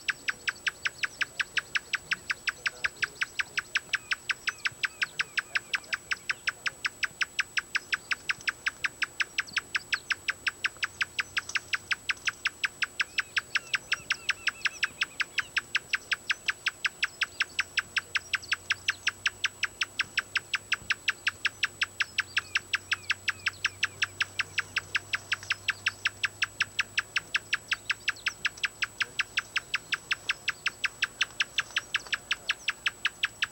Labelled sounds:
Marsh Tapaculo (Scytalopus iraiensis)
- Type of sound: song